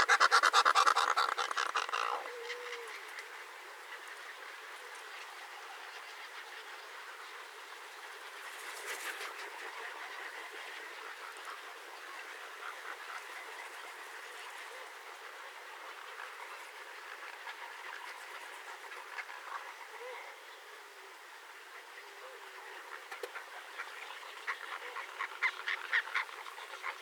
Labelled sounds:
Antarctic Petrel (Thalassoica antarctica)